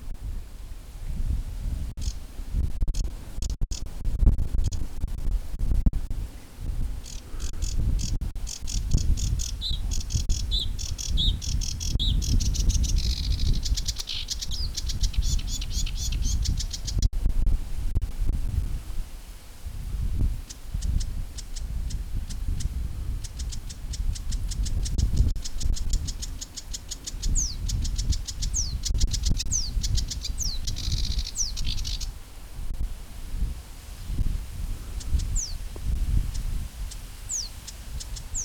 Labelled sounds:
Sedge Warbler (Acrocephalus schoenobaenus)
- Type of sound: song